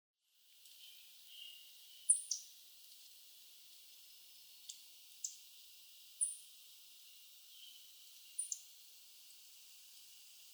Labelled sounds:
Ovenbird (Seiurus aurocapilla)
- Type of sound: call, song
- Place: Black Farm Wildlife Area, Washington Co, Rhode Island, United States
- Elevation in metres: 30
- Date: 2012-05-14 17:09